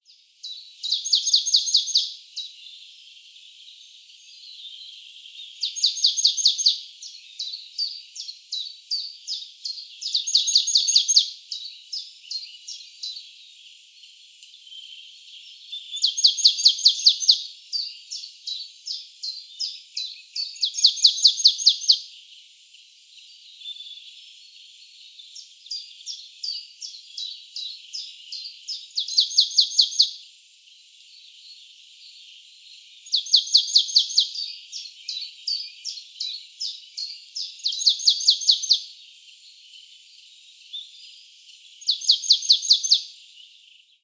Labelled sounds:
Coal Tit (Periparus ater)
- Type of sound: song
- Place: Riesewohld, Dithmarschen, Schleswig-Holstein, Germany
- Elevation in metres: 23
- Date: 2011-05-08